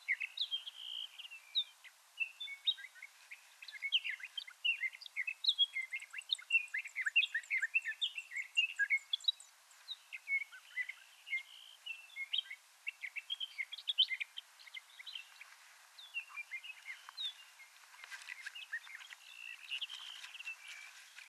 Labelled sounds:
Sage Thrasher (Oreoscoptes montanus)
- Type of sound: song